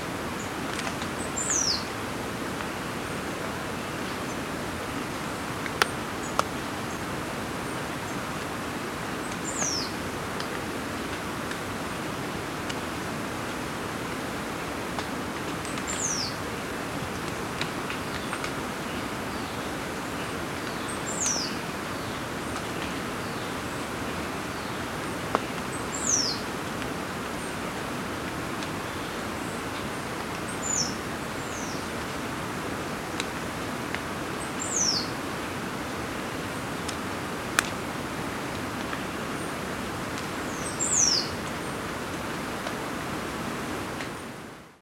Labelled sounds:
Yellow-throated Tanager (Iridosornis analis)
- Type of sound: song